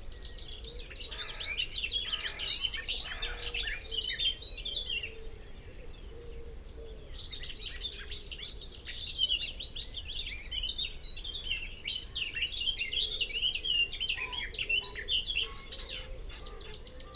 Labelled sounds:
Garden Warbler (Sylvia borin)
- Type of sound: song